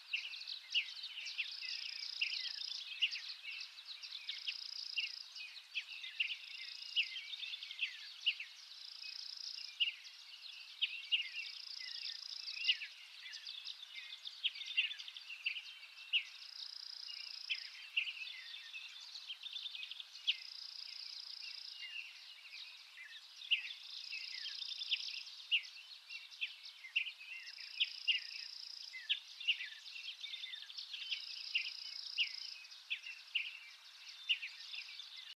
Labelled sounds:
Western Bluebird (Sialia mexicana)
- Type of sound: dawn song